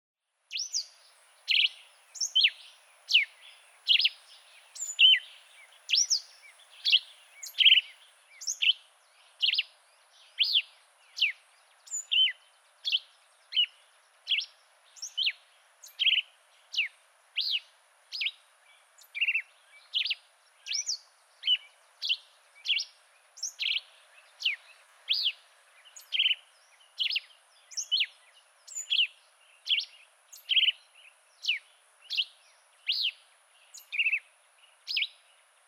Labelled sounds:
Yellow-green Vireo (Vireo flavoviridis)
- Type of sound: song
- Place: Sabal Palm Sanctuary, Cameron, Texas, United States
- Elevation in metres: 10
- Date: 2011-06-25 11:53
- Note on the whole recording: one of two singing at this location